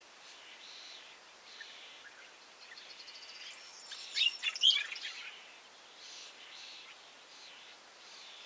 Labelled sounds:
Red-rumped Swallow (Cecropis daurica)
- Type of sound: song
- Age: adult
- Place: Valle del Guadiato (near Villaviciosa de Córdoba), Córdoba, Andalucía, Spain
- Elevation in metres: 320
- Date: 2019-05-20
- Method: in the hand
- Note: hábitat de cortijo en ruinas ubicado en un mosaico de bosque mediterráneo y pastizal seco. cerca también hay una charca